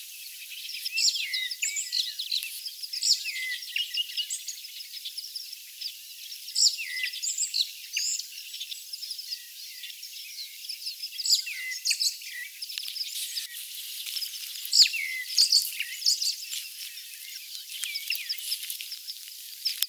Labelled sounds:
Bare-eyed Thrush (Turdus tephronotus)
- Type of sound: song
- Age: adult
- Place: Borena, Oromia, Ethiopia
- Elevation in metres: 1500
- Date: 2019-10-31 7:40
- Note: Calls from single individual in dry hills east of Yebello